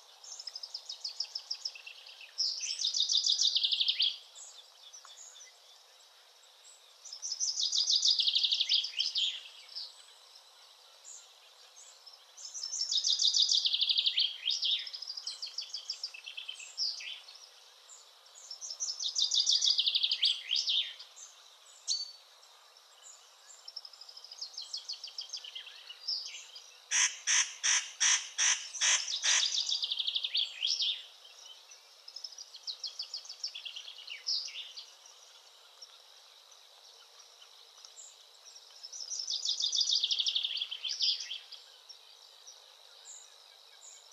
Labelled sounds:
Spotted Nutcracker (Nucifraga caryocatactes)